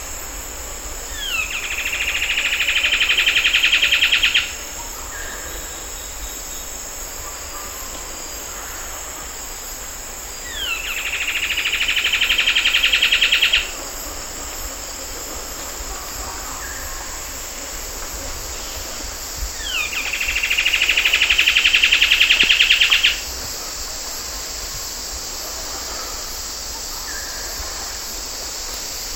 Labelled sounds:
Common Paradise Kingfisher (Tanysiptera galatea)
- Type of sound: song
- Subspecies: browningi
- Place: Weda, Central Halmahera, North Maluku, Indonesia
- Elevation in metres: 80
- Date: 2015-10-01 09:30